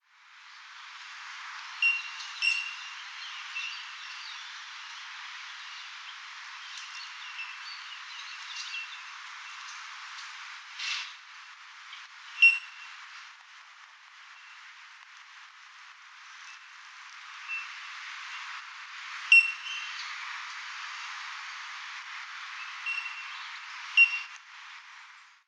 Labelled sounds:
Bell Miner (Manorina melanophrys)
- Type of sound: call
- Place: Melbourne, Victoria, Australia
- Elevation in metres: 20
- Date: 2013-07-16 14:30
- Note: Recorded in the Botanic Gardens. Sound sample is an excerpt of a movie taken with Lumix photo camera. Recording modified: noise removal, high pass filtering, amplifying